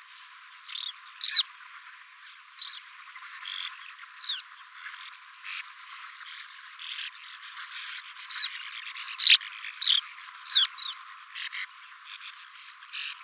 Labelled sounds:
Pale Martin (Riparia diluta)